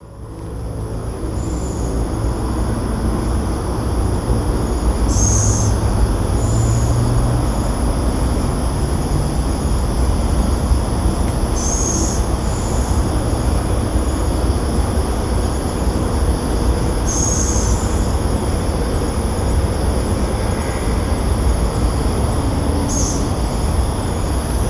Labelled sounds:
Sunda Scops Owl (Otus lempiji)
- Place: Mount Faber Park, Singapore
- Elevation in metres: 100
- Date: 2020-11-09 20:00